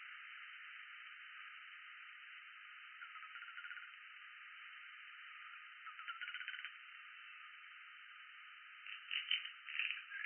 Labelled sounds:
Sunbittern (Eurypyga helias)
- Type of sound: song